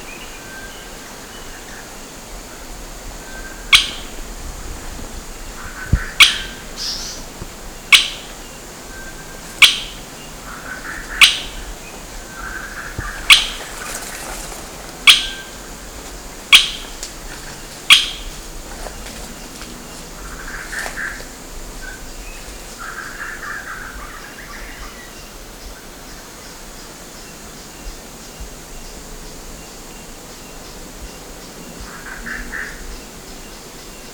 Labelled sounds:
African Goshawk (Accipiter tachiro)
- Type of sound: song